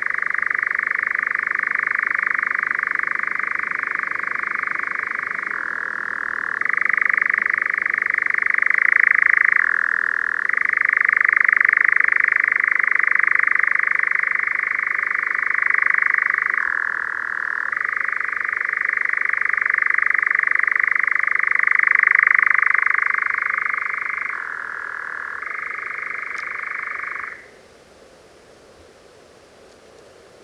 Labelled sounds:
European Nightjar (Caprimulgus europaeus)
- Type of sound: song